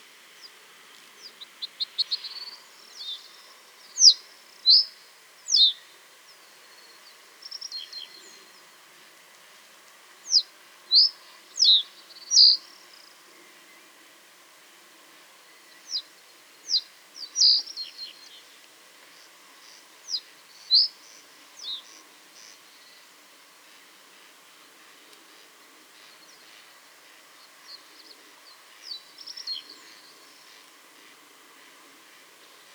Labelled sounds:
Common Reed Bunting (Emberiza schoeniclus)
- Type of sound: song